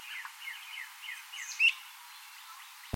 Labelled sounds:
Great Crested Flycatcher (Myiarchus crinitus)
- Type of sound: call
- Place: Dover, Kent County, Delaware, United States
- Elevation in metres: 10
- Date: 2016-06-03 20:00